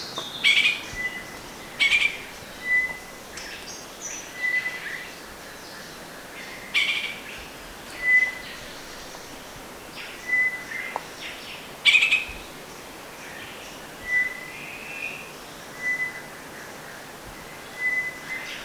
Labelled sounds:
Yellow-streaked Greenbul (Phyllastrephus flavostriatus)
- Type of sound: call
- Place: Chita Forest, southern Udzungwa Scarp (btw Funo and Suni camps), Tanzania
- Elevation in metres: 1551
- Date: 2019-07-09 09:26